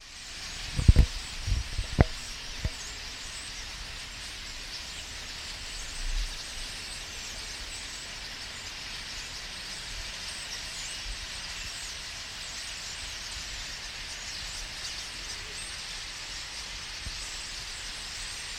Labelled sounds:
Common Starling (Sturnus vulgaris)
- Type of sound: call
- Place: Nyíregyháza, Nyíregyházai, Szabolcs-Szatmár-Bereg, Hungary
- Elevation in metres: 20
- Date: 2016-07-12 20:30